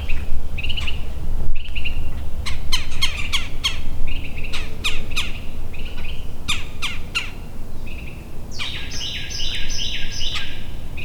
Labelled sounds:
Red-bellied Woodpecker (Melanerpes carolinus)
- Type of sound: call